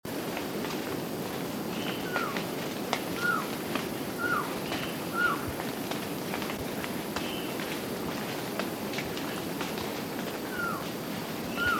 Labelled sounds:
Masked Trogon (Trogon personatus)
- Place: PNN Picachos, río Pato cuenca alta, Colombia
- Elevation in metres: 1800
- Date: 1996-11-21